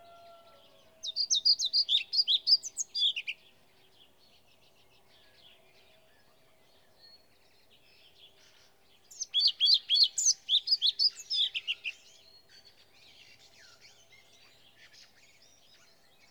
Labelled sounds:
European Pied Flycatcher (Ficedula hypoleuca)
- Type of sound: song